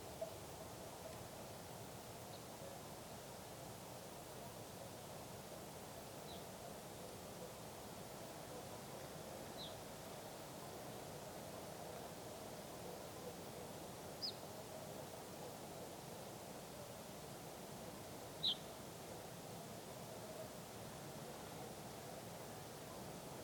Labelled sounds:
Ortolan Bunting (Emberiza hortulana)
- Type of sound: nocturnal flight call
- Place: Bolquère, Pyrénées-Orientales, Occitanie, France
- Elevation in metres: 1700
- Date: 2021-08-25 02:00